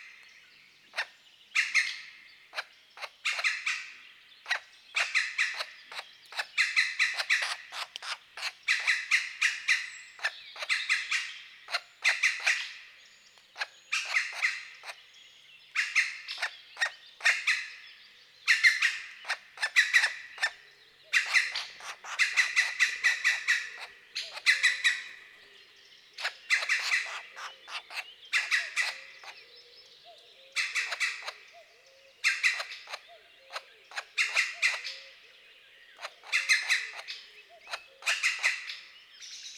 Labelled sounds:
European Green Woodpecker (Picus viridis)